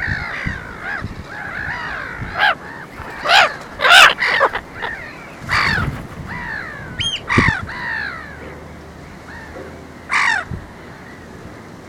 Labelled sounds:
Black-headed Gull (Chroicocephalus ridibundus)
- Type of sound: call